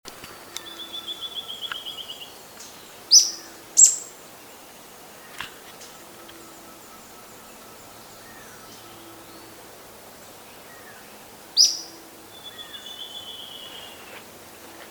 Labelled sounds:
Lesser Woodcreeper (Xiphorhynchus fuscus)
- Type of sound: call
- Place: Itamonte, Itamonte, Minas Gerais, Brazil
- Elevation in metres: 1600
- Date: 2015-01-22 09:40